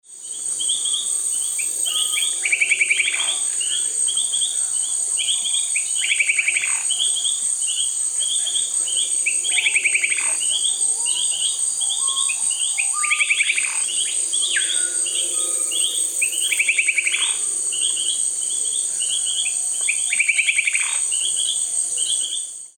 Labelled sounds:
Brown-rumped Foliage-gleaner (Automolus melanopezus)
- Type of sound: call
- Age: adult
- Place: Pantiacolla Lodge, Madre de Dios, Peru
- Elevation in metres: 420
- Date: 2019-09-27 16:44